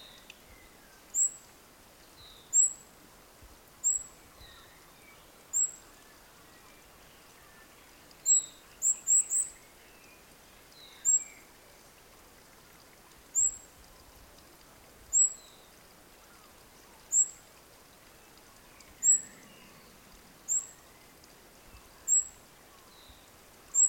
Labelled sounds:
Goldcrest (Regulus regulus)
- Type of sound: call